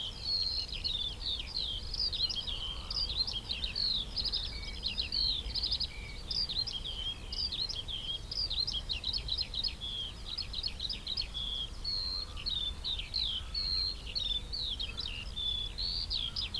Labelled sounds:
Eurasian Skylark (Alauda arvensis)
- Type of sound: song